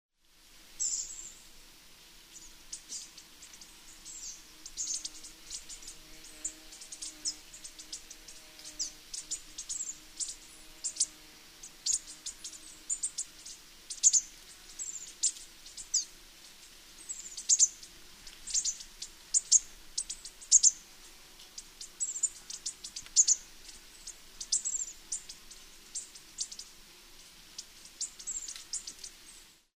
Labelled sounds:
American Bushtit (Psaltriparus minimus)
- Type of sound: call
- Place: Vega del Volcan, San Marcos, Guatemala
- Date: 2024-02-14 17:00